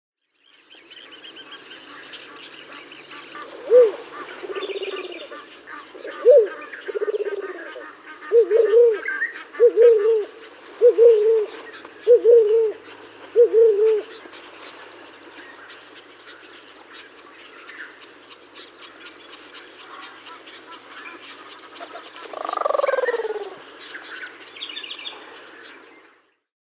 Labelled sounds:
Mourning Collared Dove (Streptopelia decipiens)
- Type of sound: call, song
- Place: Bilen Lodge area, Ethiopia
- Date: 2015-12-07 7:30